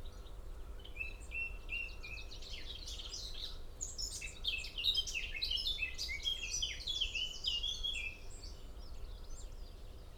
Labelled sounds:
Eurasian Blackcap (Sylvia atricapilla)
- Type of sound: song